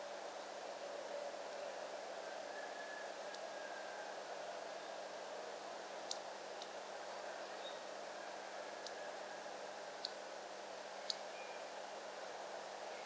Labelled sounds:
Corn Bunting (Emberiza calandra)
- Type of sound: flight call, nocturnal flight call
- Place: Aljarafe (near Sanlúcar la Mayor), Sevilla, Andalucía, Spain
- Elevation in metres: 140
- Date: 2024-03-07 05:10